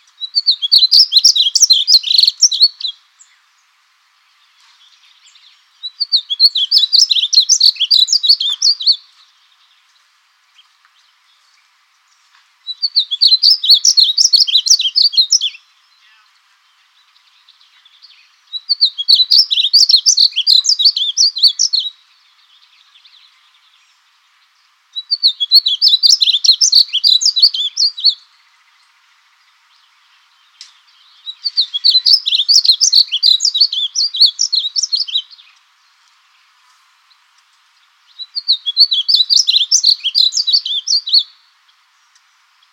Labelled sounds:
Painted Bunting (Passerina ciris)
- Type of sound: song